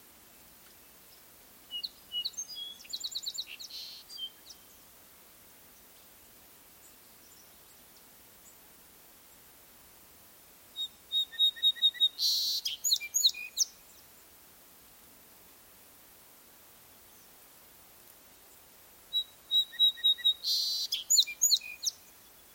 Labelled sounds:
Song Sparrow (Melospiza melodia)
- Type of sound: song
- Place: 3 km south of Fishing Lake, SK, Canada
- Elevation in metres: 550
- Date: 2014-08-03 08:00
- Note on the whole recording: Modifications: HPF500 Likely same individual as XC215344